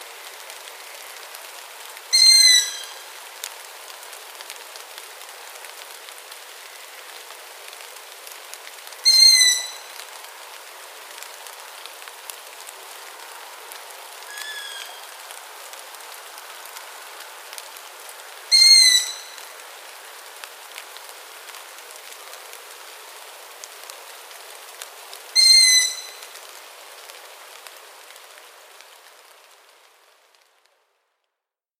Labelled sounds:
Long-eared Owl (Asio otus)
- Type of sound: begging call
- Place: Cudrefin, Broye-Vully, Vaud, Switzerland
- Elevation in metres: 460
- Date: 2014-06-28 22:30